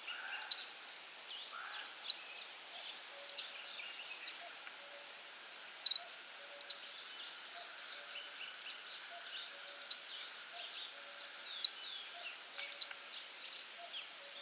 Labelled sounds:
Yellow-browed Warbler (Phylloscopus inornatus)